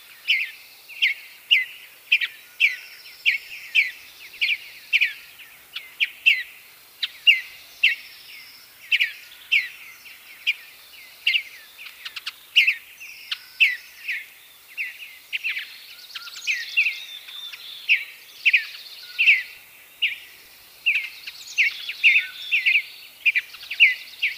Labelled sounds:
Western Bluebird (Sialia mexicana)